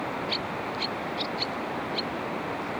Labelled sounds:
Barn Swallow (Hirundo rustica)
- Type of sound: flight call
- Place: Ouessant, Finistère, Bretagne, France
- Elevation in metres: 30
- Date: 2020-08-17 07:00